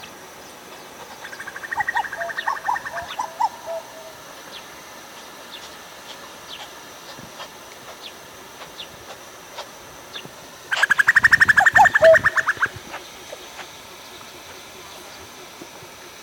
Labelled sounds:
Common Cuckoo (Cuculus canorus)
- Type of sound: call, song
- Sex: female, male
- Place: Gimje-si, Jeollabuk-do, South Korea
- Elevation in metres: 0
- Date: 2021-06-12 07:48